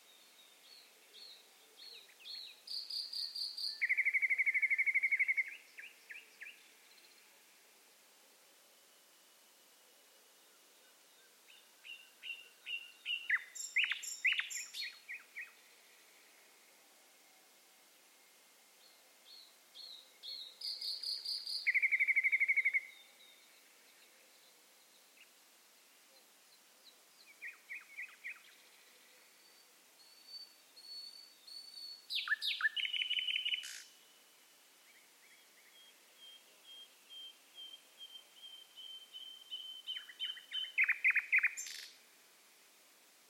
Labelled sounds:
Common Nightingale (Luscinia megarhynchos)
- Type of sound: song